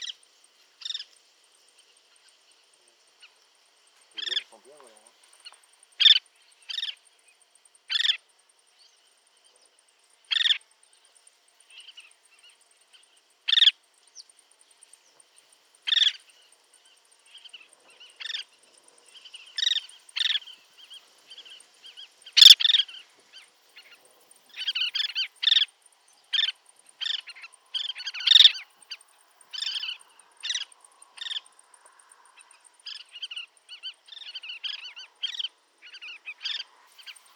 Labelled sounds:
Collared Pratincole (Glareola pratincola)